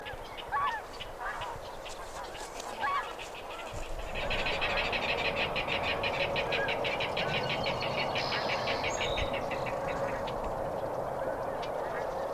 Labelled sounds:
Ridgway's Rail (Rallus obsoletus)
- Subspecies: yumanensis